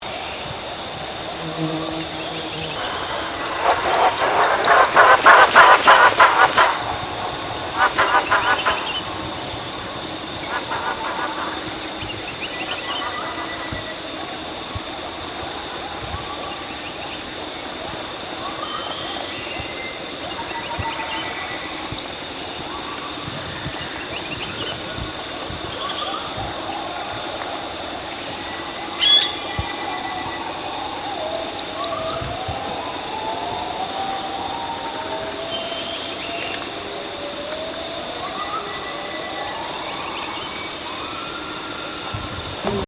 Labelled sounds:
Red-throated Sunbird (Anthreptes rhodolaemus)
- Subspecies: rhodolaemus
- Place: Batang Toru, Tapanuli Selatan, North Sumatra, Indonesia
- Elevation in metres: 30
- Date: 2003-06-27 07:30